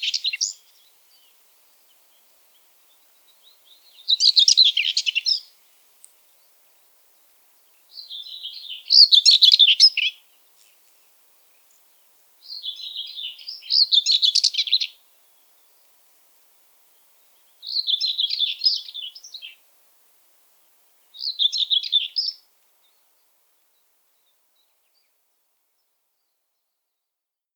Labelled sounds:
Common Whitethroat (Curruca communis)
- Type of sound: song